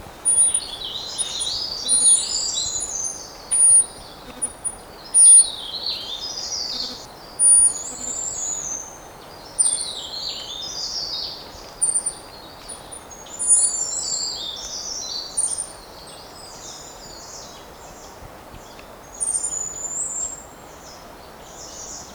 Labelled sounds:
Bornean Stubtail (Urosphena whiteheadi)
- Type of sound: song
- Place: Kinabalu Park Hotel, Kinabalu Park, Ranau, Sabah, Malaysia
- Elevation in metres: 1600
- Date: 2018-08-31 12:00